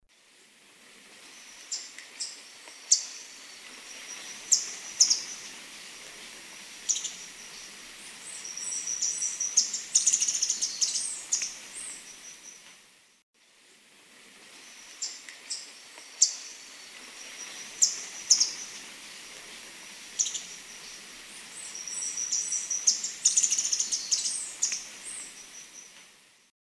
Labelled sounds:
Handsome Flycatcher (Nephelomyias pulcher)
- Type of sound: alarm call, call
- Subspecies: pulcher
- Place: Esmeraldas: San Vicente Alto, Cordillera de Lachas, Cotacachi-Cayapas Ecological Reserve, Ecuador
- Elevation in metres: 1750